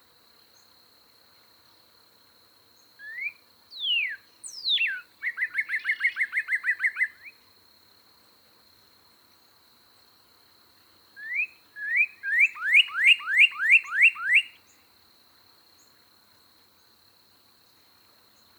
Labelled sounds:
Northern Cardinal (Cardinalis cardinalis)